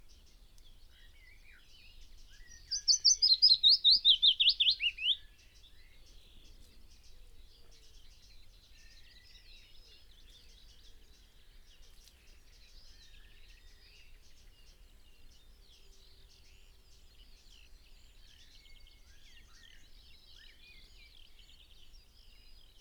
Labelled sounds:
Willow Warbler (Phylloscopus trochilus)
- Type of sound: song
- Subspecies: trochilus
- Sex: male
- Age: adult
- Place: Ryedale District (near West Lutton), North Yorkshire, England, United Kingdom
- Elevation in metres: 100
- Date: 2020-06-15 07:36